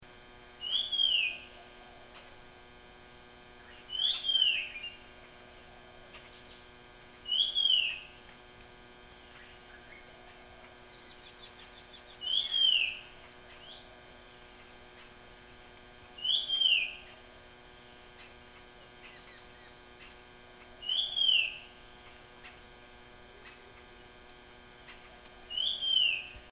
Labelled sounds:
Puff-throated Babbler (Pellorneum ruficeps)
- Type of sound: call
- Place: Sorng Rokavorn Community Forest, Oddar Meanchey Province, Cambodia
- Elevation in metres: 50
- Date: 2010-11-23 07:00